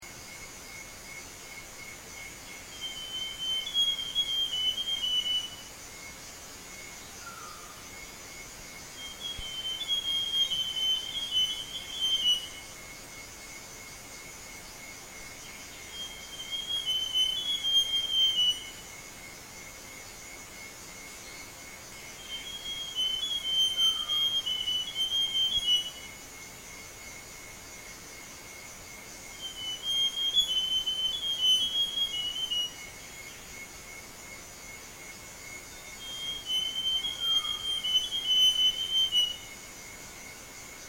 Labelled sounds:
Forest Scrub Robin (Cercotrichas leucosticta)
- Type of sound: song
- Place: Cavalla Forest, Grand Gedeh, Liberia
- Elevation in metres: 280
- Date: 2013-02-16 09:05
- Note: Bird not seen .WAV file available